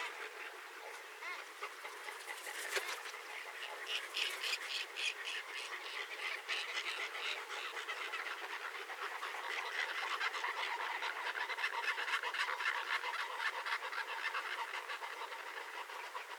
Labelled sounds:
Antarctic Petrel (Thalassoica antarctica)